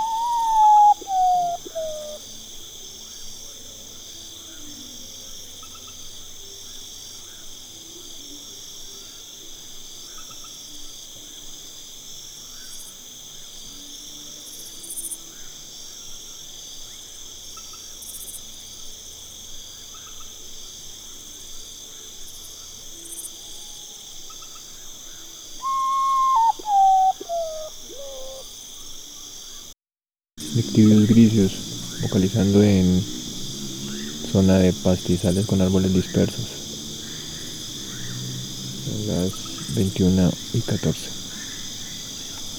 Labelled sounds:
Common Potoo (Nyctibius griseus)
- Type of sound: song